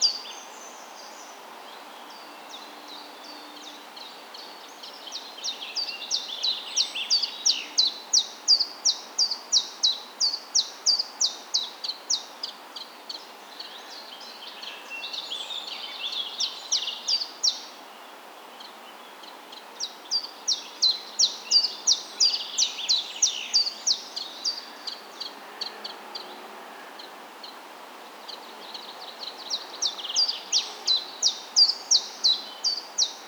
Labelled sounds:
Common Chiffchaff (Phylloscopus collybita)
- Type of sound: song